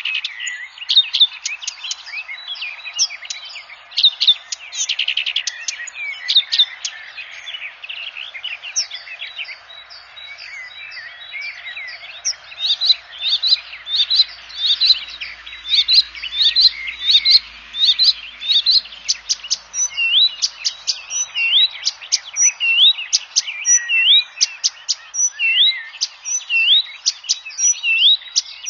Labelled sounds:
Blyth's Reed Warbler (Acrocephalus dumetorum)